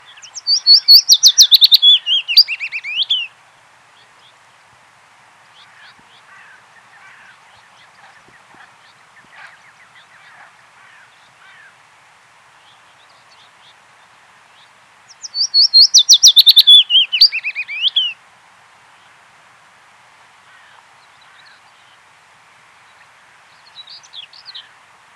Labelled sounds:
Willow Warbler (Phylloscopus trochilus)
- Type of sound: song
- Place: Falsterbo, Nabben - the tip only, Sweden
- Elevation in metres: 2
- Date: 2011-05-26 06:15